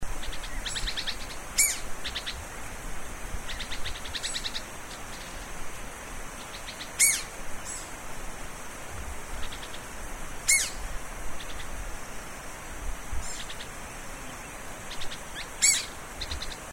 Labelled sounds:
Black-throated Grosbeak (Saltator fuliginosus)
- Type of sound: call
- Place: Reserva Yasi Yatere (area PP Mocona), El Soberbio, Guarani, Misiones, Argentina
- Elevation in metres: 140
- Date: 2013-01-29 15:00